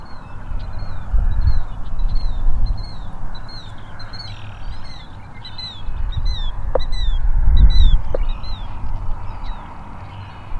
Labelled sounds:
Killdeer (Charadrius vociferus)
- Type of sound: call
- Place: Running Deer Natural Area, Fort Collins, Larimer Cty, Colorado, United States
- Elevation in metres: 1492
- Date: 2012-05-06 07:20
- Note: alarm calls from a bird in flight. some wind noise